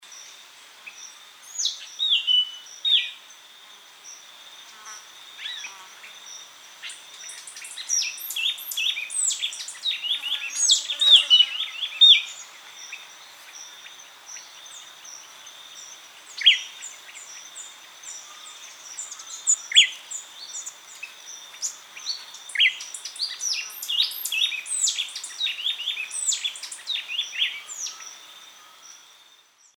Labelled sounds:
Fawn-breasted Wren (Cantorchilus guarayanus)
- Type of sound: call, song
- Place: Corumbá, MS, Brazil
- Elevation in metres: 150
- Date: 2000-01-16 07:21
- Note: Humid forest at foot of Morro do Urucum. Pair in undergrowth. Natural. This is Call A in our DVD-ROM 'Birds of Brazil'